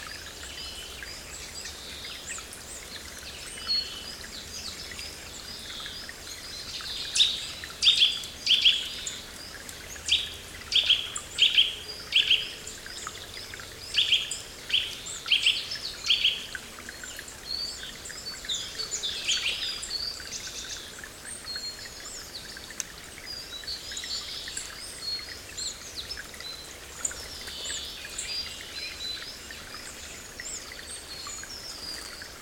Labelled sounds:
Eurasian Nuthatch (Sitta europaea)
- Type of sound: call
- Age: adult
- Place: Panczarewo (near Kokalyane), Sofia, Sofia City Province, Bulgaria
- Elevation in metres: 900
- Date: 2021-04-09 16:30
- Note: Field recording carried out with a Zoom H4n Pro recorder & EM272 omni-directional mics. High-pass filter & normalisation of peak amplitude at -2dB